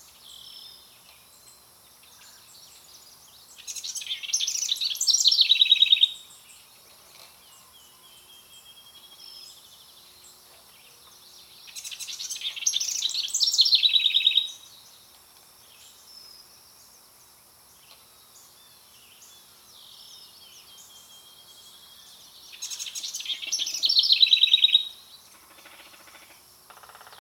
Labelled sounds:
House Wren (Troglodytes aedon)
- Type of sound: song